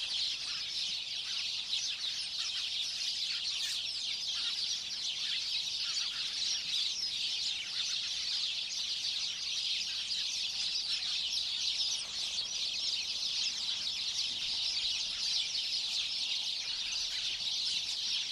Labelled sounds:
Spanish Sparrow (Passer hispaniolensis)